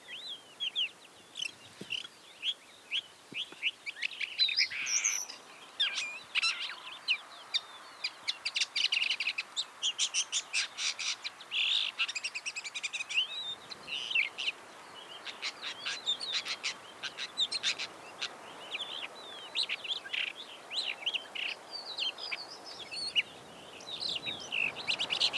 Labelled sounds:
Isabelline Shrike (Lanius isabellinus)
- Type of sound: song